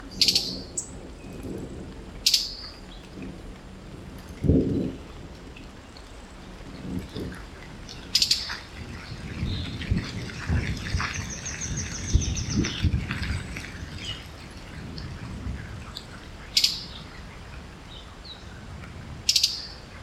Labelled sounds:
Spectacled Spiderhunter (Arachnothera flavigaster)
- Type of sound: call
- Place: Johor, Panti Forest Reserve, Bunker Trail, Malaysia
- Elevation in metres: 40
- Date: 2022-05-01 12:07